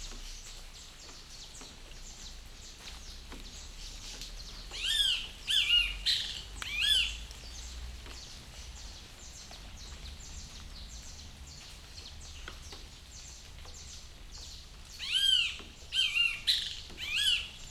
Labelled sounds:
Great Kiskadee (Pitangus sulphuratus)
- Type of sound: song